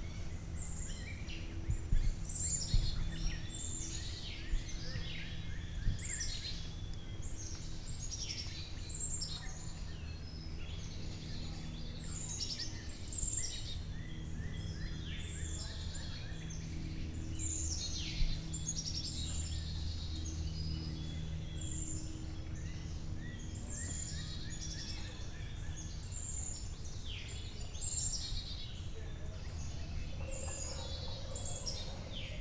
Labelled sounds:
Carolina Chickadee (Poecile carolinensis)